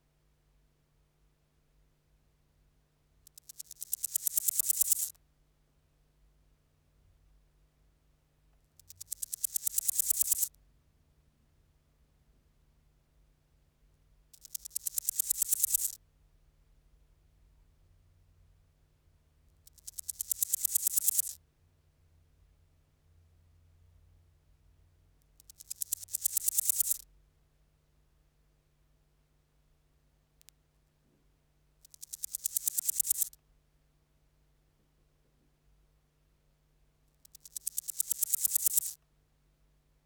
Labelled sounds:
Calabrian Gold Grasshopper (Chrysochraon bey-bienkoi)
- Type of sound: calling song